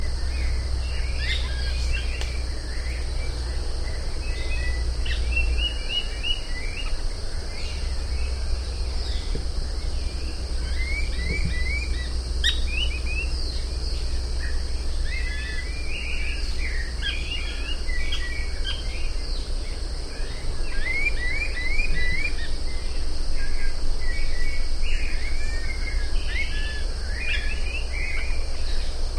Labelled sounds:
Bright-rumped Attila (Attila spadiceus)
- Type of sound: call, song
- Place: El cobano, Colima, Mexico
- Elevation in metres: 800
- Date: 2016-05-16 19:30